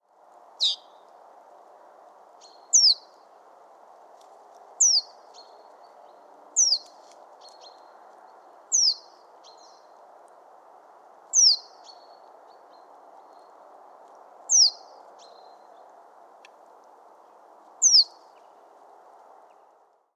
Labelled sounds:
Common Reed Bunting (Emberiza schoeniclus)
- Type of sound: call
- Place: Ekmans, Umeå, Västerbottens län, Sweden
- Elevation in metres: 10
- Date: 2019-09-20 13:00